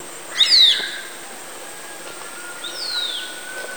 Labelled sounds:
Boyer's Cuckooshrike (Coracina boyeri)
- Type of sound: call
- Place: Nymbokrang, Indonesia
- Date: 2019-08-14 10:54